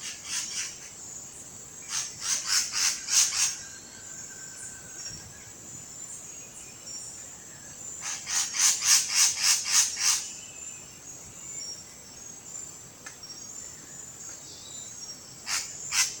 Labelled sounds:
Red-throated Ant Tanager (Habia fuscicauda)
- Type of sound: call